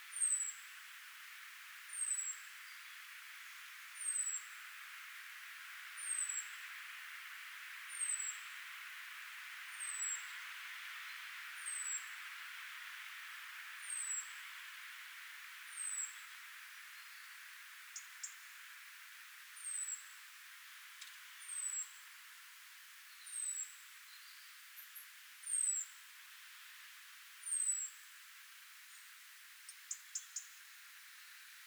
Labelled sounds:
European Robin (Erithacus rubecula)